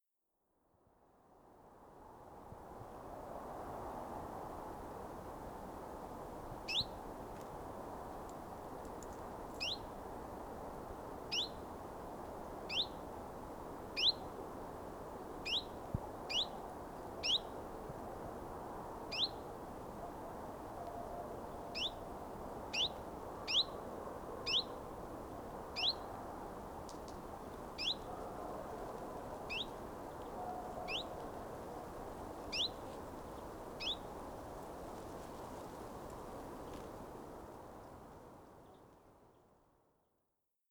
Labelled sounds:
Common Chiffchaff (Phylloscopus collybita)
- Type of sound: call
- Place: Poznań, Poznań, Wielkopolskie, Poland
- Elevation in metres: 70
- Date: 2020-12-20 11:45